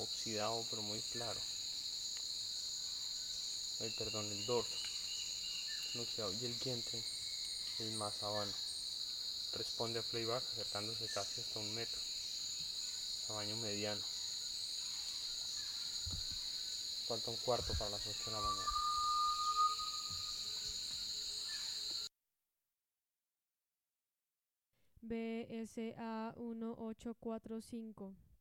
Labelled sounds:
Cinereous Tinamou (Crypturellus cinereus)
- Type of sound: song